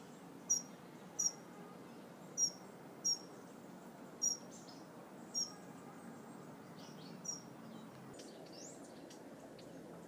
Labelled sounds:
Dunnock (Prunella modularis)
- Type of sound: call